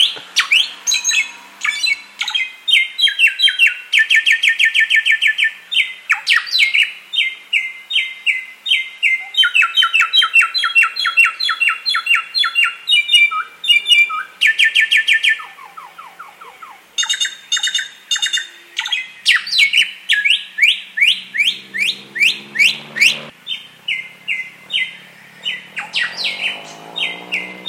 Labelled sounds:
Bare-throated Whistler (Pachycephala nudigula)
- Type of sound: song
- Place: Danau Rana Mese, Flores, Indonesia
- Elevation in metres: 1200
- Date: 2015-07-18 09:30